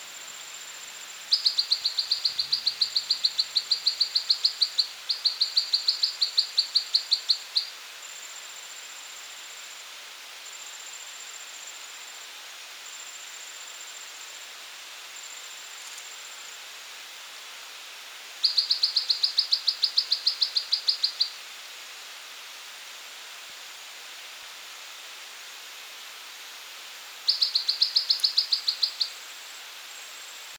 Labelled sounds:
Northern Tufted Flycatcher (Mitrephanes phaeocercus)
- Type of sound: call